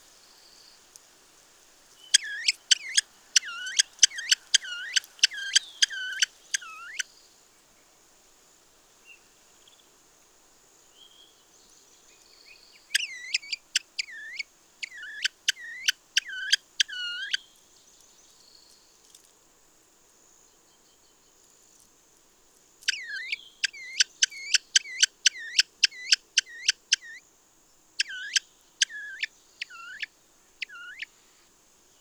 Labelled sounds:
Northern Bobwhite (Colinus virginianus)
- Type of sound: call